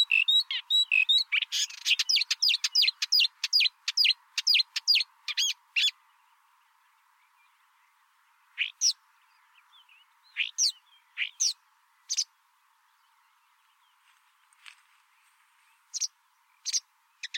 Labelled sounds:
Marsh Warbler (Acrocephalus palustris)
- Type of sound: song